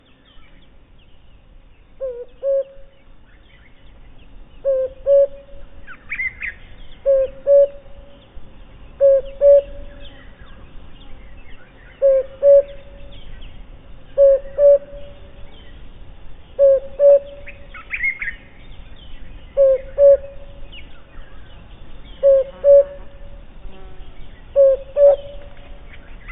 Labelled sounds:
African Cuckoo (Cuculus gularis)
- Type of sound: song
- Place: Likuyu Sekamaganga, Tanzania
- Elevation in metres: 830
- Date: 2014-10-20 17:30
- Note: Hi frequencies filtered out to remove ciccada call